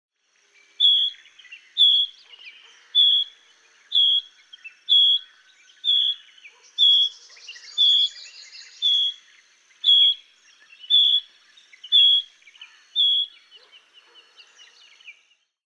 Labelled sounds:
Painted Bush Quail (Perdicula erythrorhyncha)
- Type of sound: song
- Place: Near Bickatty, The Nilgiris County, Tamil Nadu, India
- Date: 2017-04-17 6:45